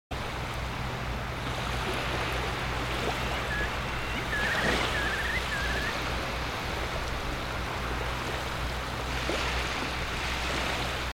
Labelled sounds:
Eurasian Whimbrel (Numenius phaeopus)
- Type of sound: call
- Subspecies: alboaxillaris
- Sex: male
- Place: Maputo, Cidade de Maputo, Mozambique
- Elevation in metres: 0
- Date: 2016-03-20 07:30
- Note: This is the only recording so far of one of two Steppe Whimbrels N p alboaxillaris found in Maputo Bay, Mozambique in February 2016. There are many photos available of these birds. This bird is thought to be a male and this snatch of bubbling call was recorded immediately before a dispute with an adjacent Whimbrel over a low tide feeding territory. The call is abbreviated and atypical for this bird - it normally does a longer bubbling call which is as yet unrecorded